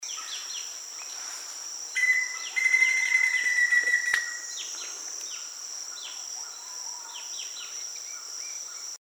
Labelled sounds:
Black-faced Antthrush (Formicarius analis)
- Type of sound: song
- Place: Portillo, S of Iberia, Madre de Dios, Peru
- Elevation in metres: 300
- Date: 2011-11-16 10:35
- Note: Natural song from an unseen bird in understory of terra firme with some Guadua